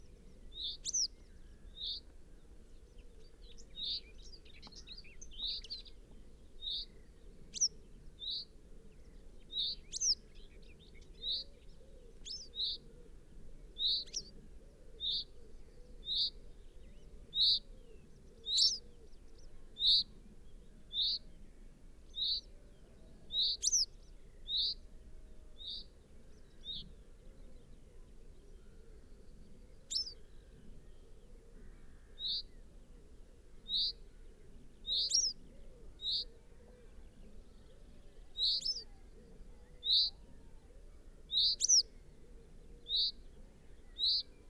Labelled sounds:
Western Yellow Wagtail (Motacilla flava)
- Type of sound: call, flight call
- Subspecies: flavissima
- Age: adult
- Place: Ryedale District (near Helperthorpe), North Yorkshire, England, United Kingdom
- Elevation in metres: 80
- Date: 2023-05-20 08:29